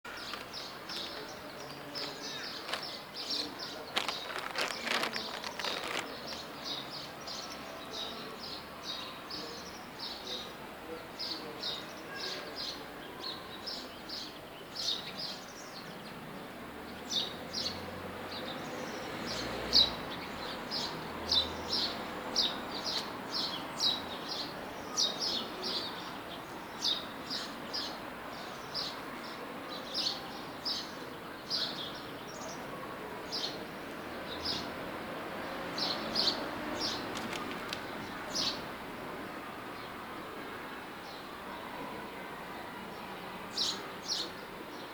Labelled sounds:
House Sparrow (Passer domesticus)
- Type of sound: call
- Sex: female, male
- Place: san josé de la rinconada, sevilla, andalucía, Spain
- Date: 2014-04-04
- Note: A group of birds in a school recorded for my friend Diana Valiente with a movile. Un grupo de gorriones en una escuela grabado por mi amiga Diana Valiente con su móvil